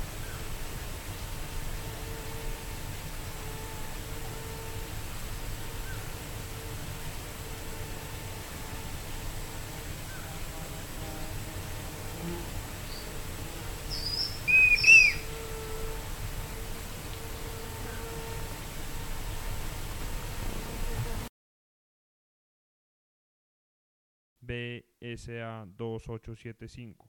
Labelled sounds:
Yellow-crowned Tyrannulet (Tyrannulus elatus)